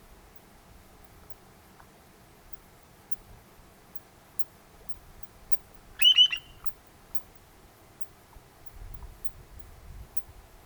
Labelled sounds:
Terek Sandpiper (Xenus cinereus)
- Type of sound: call